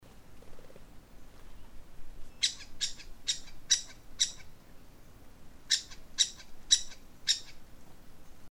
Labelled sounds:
Golden-cheeked Woodpecker (Melanerpes chrysogenys)
- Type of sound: call
- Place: SE of Sayulita Nayarit Mexico, Mexico
- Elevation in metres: 40
- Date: 2008-12-14
- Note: bird foraging in trees